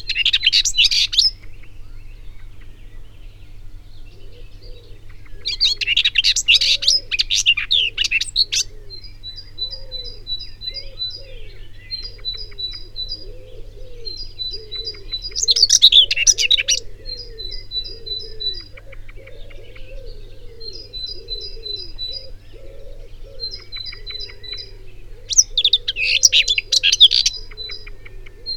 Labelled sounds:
Common Whitethroat (Curruca communis)
- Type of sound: song